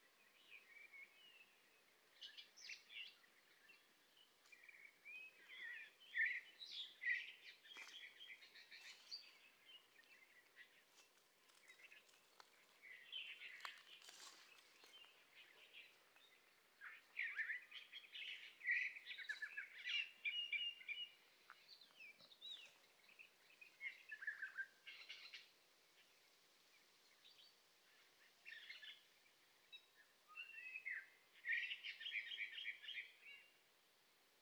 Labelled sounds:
Chinese Blackbird (Turdus mandarinus)
- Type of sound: song
- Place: Haiwan Forest Park, Fengxian, Shanghai, China
- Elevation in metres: 0
- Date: 2020-04-25 09:51